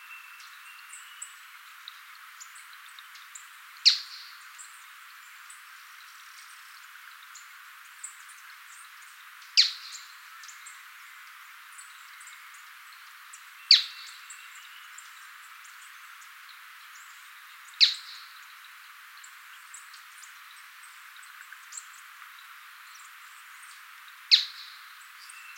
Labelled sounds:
Ash-colored Tapaculo (Myornis senilis)
- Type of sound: call